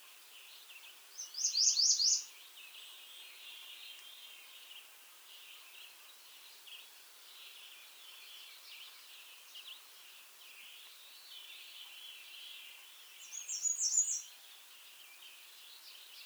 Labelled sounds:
American Redstart (Setophaga ruticilla)
- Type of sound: song